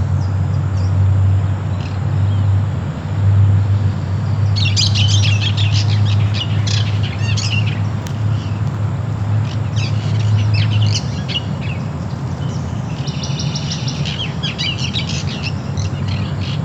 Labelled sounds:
Orange-chinned Parakeet (Brotogeris jugularis)